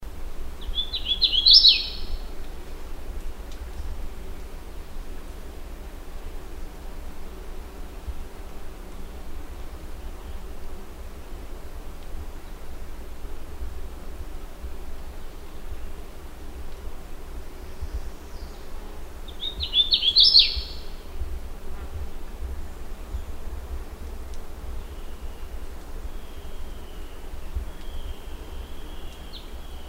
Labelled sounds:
Hooded Warbler (Setophaga citrina)
- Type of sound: song
- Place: Schoolhouse Gap Trail, Great Smoky Mountains National Park, Tennessee, United States
- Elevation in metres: 500
- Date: 2011-06-29
- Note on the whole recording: singing from Rhododendron thicket